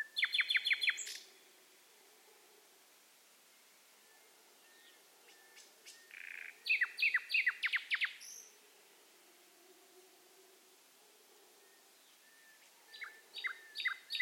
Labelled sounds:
Common Nightingale (Luscinia megarhynchos)
- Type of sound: song